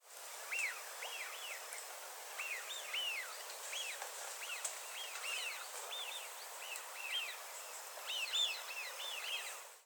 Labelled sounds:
Eurasian Wigeon (Mareca penelope)
- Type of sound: call, flight call
- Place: Latina, Province of Latina, Lazio, Italy
- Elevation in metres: 0
- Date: 2021-10-31 13:18